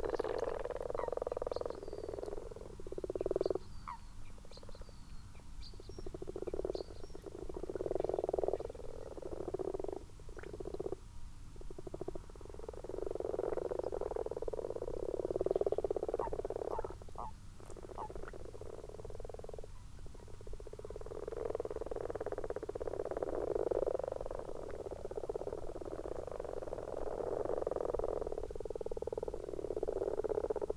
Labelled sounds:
Common Frog (Rana temporaria)
- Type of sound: advertisement call